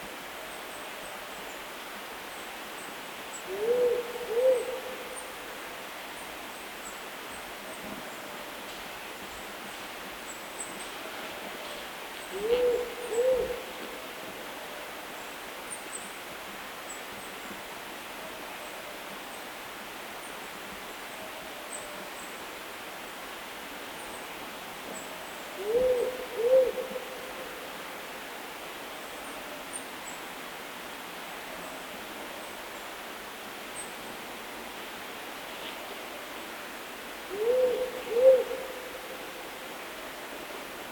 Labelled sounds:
Powerful Owl (Ninox strenua)
- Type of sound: call